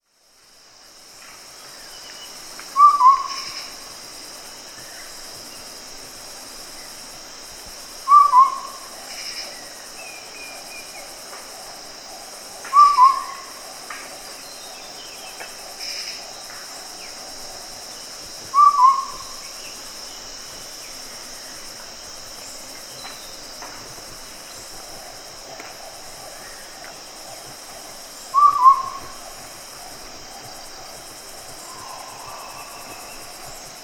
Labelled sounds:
Sunda Scimitar Babbler (Pomatorhinus bornensis)
- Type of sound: song
- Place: KM12 Viewpoint, Bala Sector, Hala-Bala Wildlife Sanctuary, Thailand
- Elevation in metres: 440
- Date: 2014-06-21 10:30